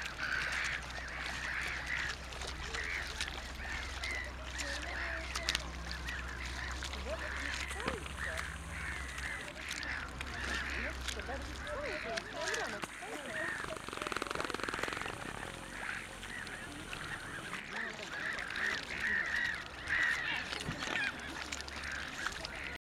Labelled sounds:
Mute Swan (Cygnus olor)
- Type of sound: call